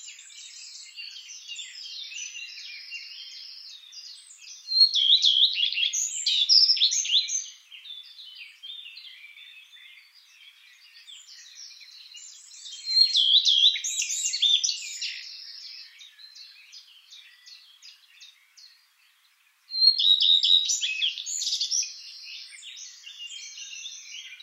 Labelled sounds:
Common Redstart (Phoenicurus phoenicurus)
- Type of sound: song